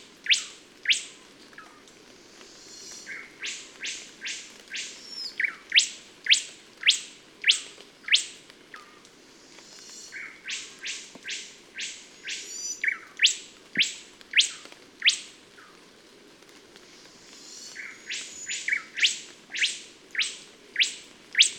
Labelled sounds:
Regent Whistler (Pachycephala schlegelii)
- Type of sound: song